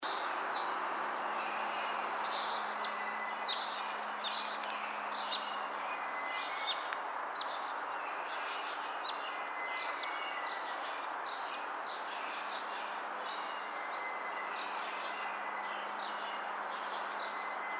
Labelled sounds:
Calliope Hummingbird (Selasphorus calliope)
- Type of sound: call
- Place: Baton Rouge, East B. R. Parish, LA, United States
- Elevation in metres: 10
- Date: 2012-01-27 09:15
- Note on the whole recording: Natural calls (and wing hum at very start) from the same bird as in XC93595 and -6 while departing feeder and perching in the crown of nearby deciduous tree (about 6m up). Most vocal upon alighting after a feeding